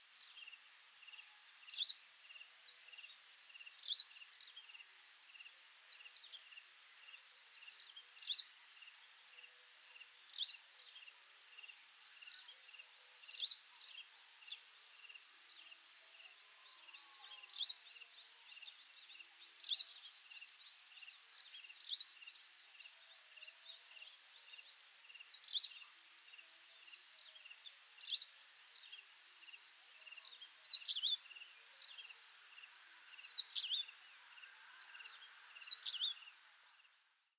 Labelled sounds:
Short-winged Cisticola (Cisticola brachypterus)
- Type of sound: song
- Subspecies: brachypterus
- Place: Mbuela, Kisantu, Bas-Congo, Congo (Democratic Republic)
- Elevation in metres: 550
- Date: 2017-03-26 07:00